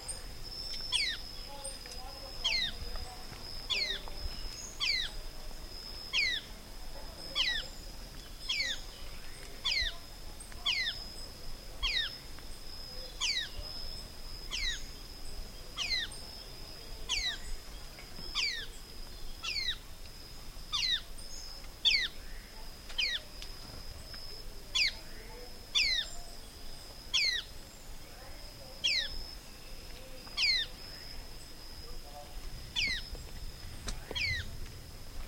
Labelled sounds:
Stripe-breasted Spinetail (Synallaxis cinnamomea)
- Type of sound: call